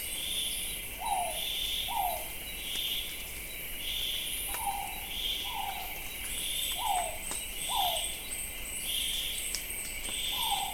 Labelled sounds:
Papuan Boobook (Ninox theomacha)
- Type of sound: song